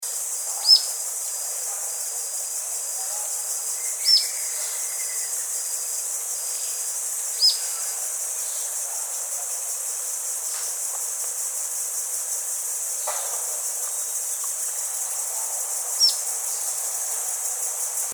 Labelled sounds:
Grey Elaenia (Myiopagis caniceps)
- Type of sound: call
- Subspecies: caniceps
- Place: Poço Preto trail, Iguaçu NP, Parana state, Brazil
- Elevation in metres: 200
- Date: 2011-02-17 11:05